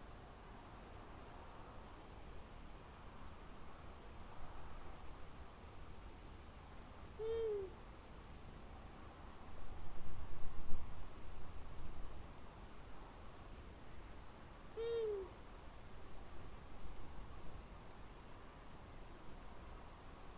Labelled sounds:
Long-eared Owl (Asio otus)
- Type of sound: song